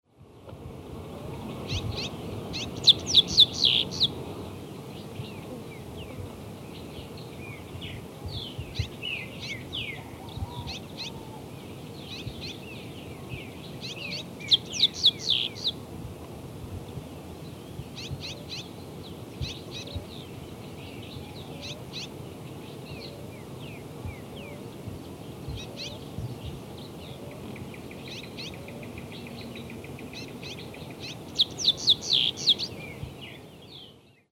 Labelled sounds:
Drab Seedeater (Sporophila simplex)
- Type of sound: call, song
- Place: Cajamarca: 5 km NE of Jaen, Peru
- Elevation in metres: 620
- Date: 2002-12-14 11:15